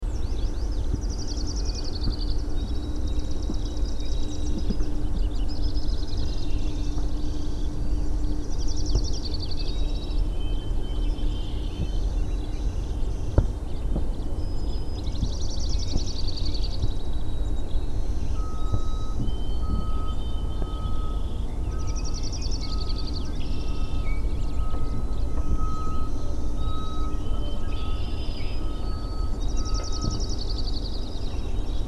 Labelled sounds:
Orange-crowned Warbler (Leiothlypis celata)
- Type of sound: song
- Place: Wood Buffalo (near Fort McMurray), Division No. 16, Alberta, Canada
- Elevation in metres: 260
- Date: 2013-06-01 04:00